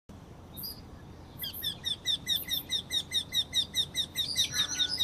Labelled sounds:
Eurasian Wryneck (Jynx torquilla)
- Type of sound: song
- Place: Dahme-Spreewald (near Heidesee), Brandenburg, Germany
- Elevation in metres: 40
- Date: 2015-05-04 08:20